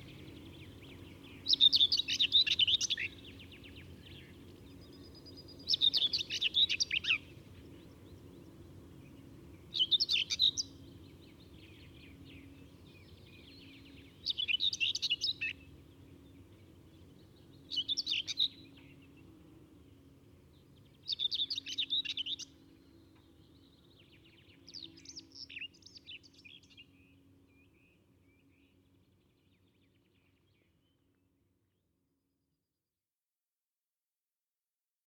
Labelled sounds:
Common Whitethroat (Curruca communis)
- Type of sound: song